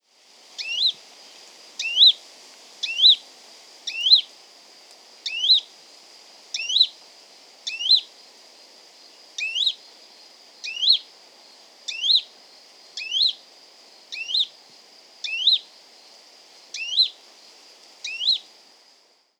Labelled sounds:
Western Bonelli's Warbler (Phylloscopus bonelli)
- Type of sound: call
- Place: Marnaves, Tarn, Occitanie, France
- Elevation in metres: 380
- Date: 2020-05-16 18:00
- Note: Same bird as XC563505. High-pass filtered (1000Hz, 6dB)